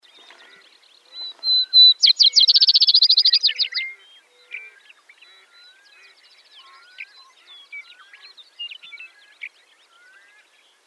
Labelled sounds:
Vesper Sparrow (Pooecetes gramineus)
- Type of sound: song
- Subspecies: confinis
- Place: Grasslands National Park of Canada (near Val Marie), Division No. 4, Saskatchewan, Canada
- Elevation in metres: 800
- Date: 2014-06-07 05:49